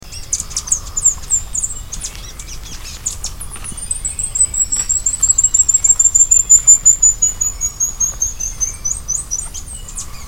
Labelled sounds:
Indigo Flowerpiercer (Diglossa indigotica)
- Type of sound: song
- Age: adult
- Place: Mashpi Reserve turnoff, 9km past La Delicia, Pichincha, Ecuador
- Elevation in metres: 1350
- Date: 2009-12-10 7:00